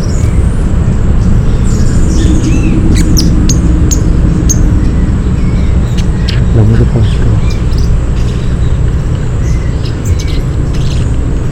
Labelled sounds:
Scaly-breasted Hummingbird (Phaeochroa cuvierii)
- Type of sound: song
- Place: Sendero Heliconia, Pozo Azul, La Virgen Sarapiqui, Heredia, Costa Rica
- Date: 2010-06-17 10:46